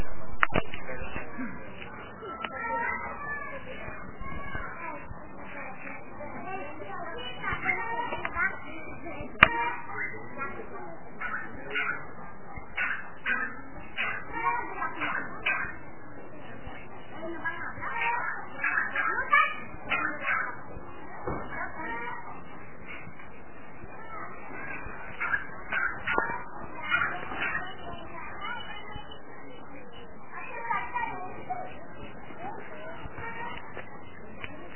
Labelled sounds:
Russet-backed Oropendola (Psarocolius angustifrons)
- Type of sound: call
- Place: Mocagua, Leticia, Amazonas, Colombia
- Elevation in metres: 100
- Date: 2015-08-07 08:00
- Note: Many individuals were observed at varzea forest. I observed also three invididuals of Cacicus latirostris in Varzea foraging together to P. angustifrons and P. decumanus. Unfortunately they didn’t vocalize. Recording distance was aprox 7 meters